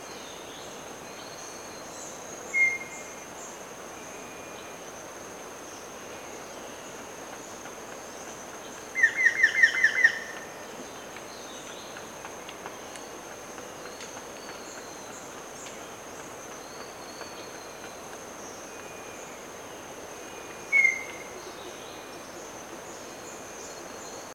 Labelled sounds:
Scarlet-rumped Cacique (Cacicus microrhynchus)
- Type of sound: song